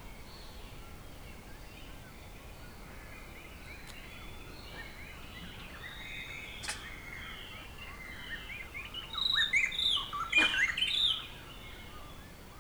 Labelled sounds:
White-browed Robin-Chat (Cossypha heuglini)